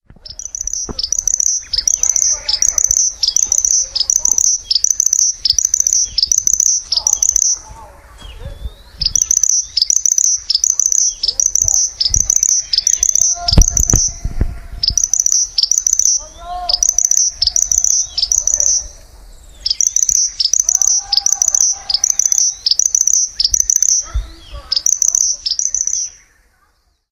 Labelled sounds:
Spotted Bush Warbler (Locustella thoracica)
- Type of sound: song
- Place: Wawu Shan (summit), Sichuan, China
- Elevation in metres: 1700
- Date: 2011-06-06 08:30